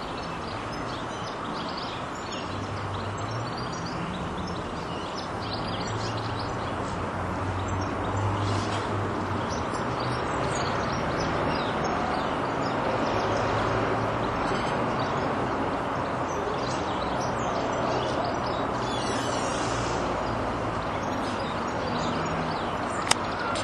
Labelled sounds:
European Goldfinch (Carduelis carduelis)
- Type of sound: song